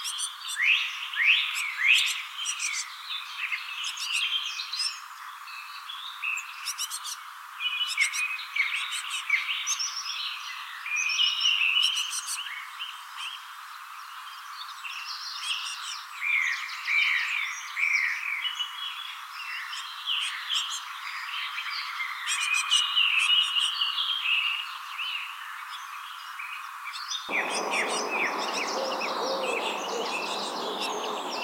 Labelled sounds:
Great Tit (Parus major)
- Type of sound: call